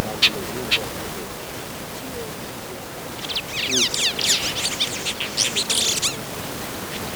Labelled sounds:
Little Weaver (Ploceus luteolus)
- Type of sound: call, song
- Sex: female, male
- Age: adult
- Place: West Kanyada (near Rodi Kopany), Asego, Homa Bay County, Kenya
- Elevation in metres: 1400
- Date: 2023-06-04 07:00